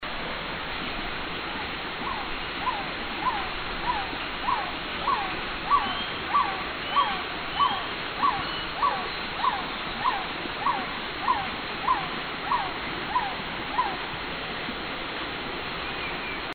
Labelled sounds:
Black-tailed Trogon (Trogon melanurus)
- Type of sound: song
- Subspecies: melanurus
- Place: Finca Las Delicias - Valparaíso, Caquetá, Colombia
- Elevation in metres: 240
- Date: 2021-04-04 07:00